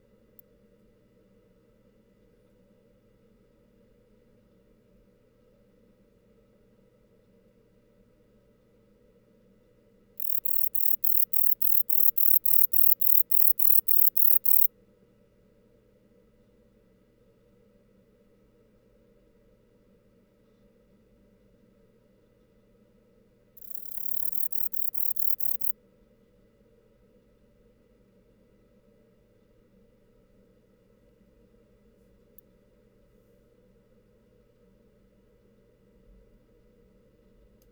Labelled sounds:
Bicolorana bicolor
- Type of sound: calling song